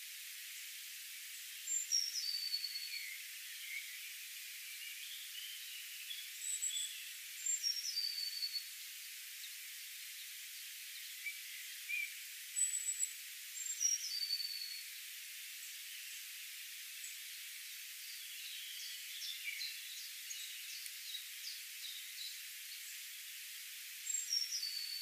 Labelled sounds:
Eurasian Blue Tit (Cyanistes caeruleus)